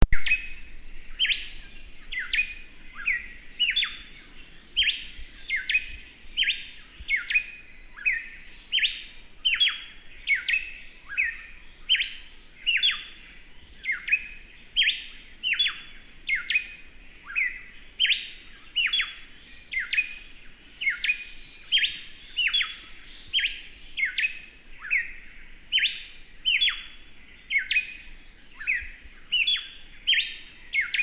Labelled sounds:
Morningbird (Pachycephala tenebrosa)
- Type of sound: song
- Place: Crocodile Road, Peleliu, Palau
- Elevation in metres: 10
- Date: 2012-11-24 05:00
- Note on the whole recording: First loud singer of dawn chorus